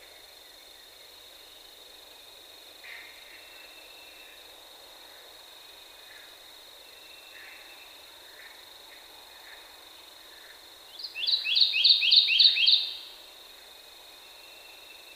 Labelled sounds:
Kentucky Warbler (Geothlypis formosa)
- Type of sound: song